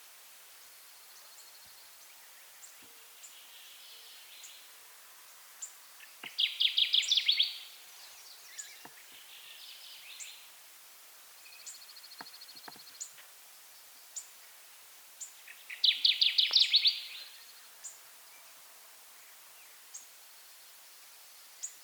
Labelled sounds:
Kirtland's Warbler (Setophaga kirtlandii)
- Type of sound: song